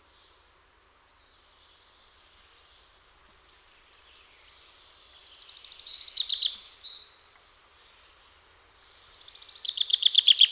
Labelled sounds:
Common Chaffinch (Fringilla coelebs)
- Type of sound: song